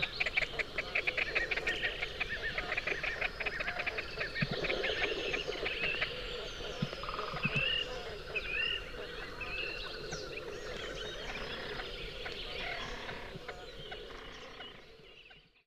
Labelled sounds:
Great Crested Grebe (Podiceps cristatus)
- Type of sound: song